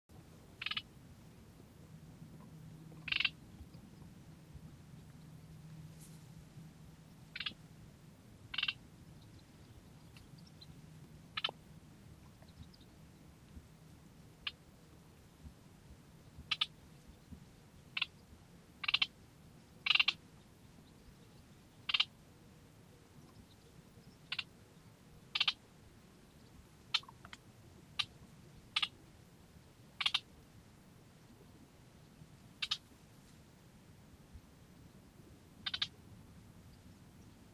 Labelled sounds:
Great Reed Warbler (Acrocephalus arundinaceus)
- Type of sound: call
- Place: Oder-Spree (near Spreenhagen), Brandenburg, Germany
- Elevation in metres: 40
- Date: 2019-07-28 05:22